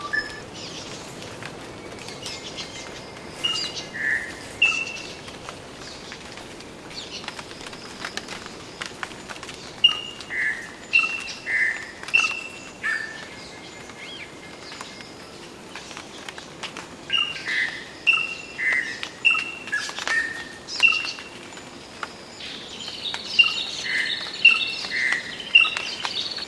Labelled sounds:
Greater Racket-tailed Drongo (Dicrurus paradiseus)
- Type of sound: call
- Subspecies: platurus
- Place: Central Catchment Nature Reserve, Singapore
- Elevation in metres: 60
- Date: 2013-08-12 09:00